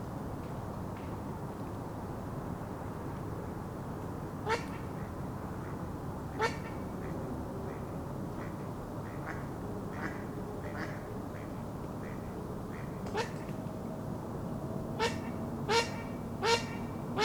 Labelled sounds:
Mallard (Anas platyrhynchos)
- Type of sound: autumn call